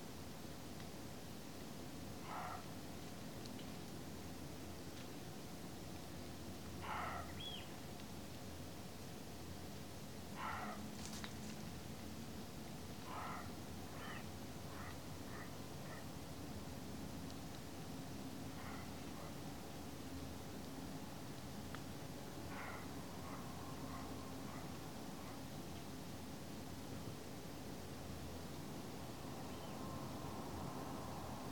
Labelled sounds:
Eurasian Oystercatcher (Haematopus ostralegus)
- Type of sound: nocturnal flight call